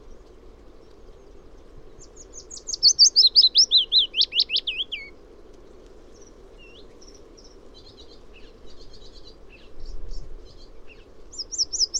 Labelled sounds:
Willow Warbler (Phylloscopus trochilus)
- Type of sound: song
- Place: Derrynafinnia, County Cork, Ireland
- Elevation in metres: 10
- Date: 2021-04-25 10:00